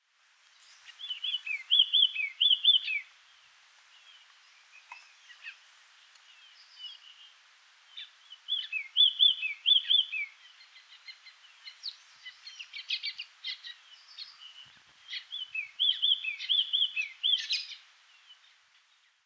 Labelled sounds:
Yellow-cheeked Tit (Machlolophus spilonotus)
- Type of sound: song
- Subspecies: rex
- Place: Phou Sam Soum, Xiangkhouang Province, Laos
- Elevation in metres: 2400
- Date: 2021-01-19 08:30